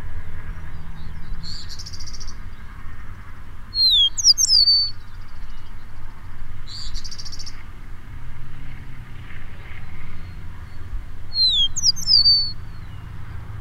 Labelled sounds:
Eastern Meadowlark (Sturnella magna)